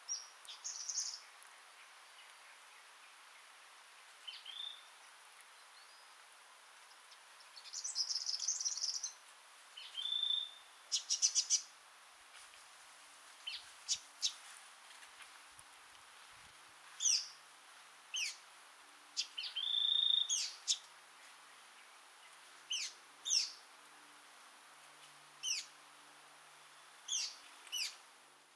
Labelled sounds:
Eastern Double-collared Sunbird (Cinnyris mediocris)
- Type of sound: call, song
- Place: Kijabe (forest remnant), Kenya
- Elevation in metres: 2600
- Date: 2018-09-09 15:00